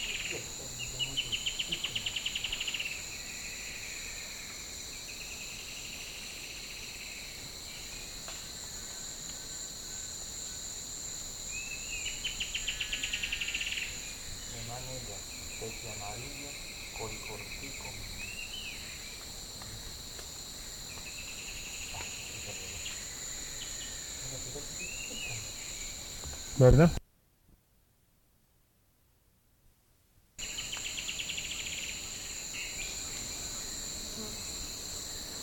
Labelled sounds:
Pygmy Antwren (Myrmotherula brachyura)